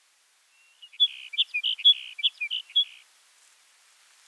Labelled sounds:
Sagebrush Sparrow (Artemisiospiza nevadensis)
- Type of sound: song
- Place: Medano-Zapata Ranch, Colorado, United States
- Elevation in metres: 2400
- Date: 2015-03-21 07:27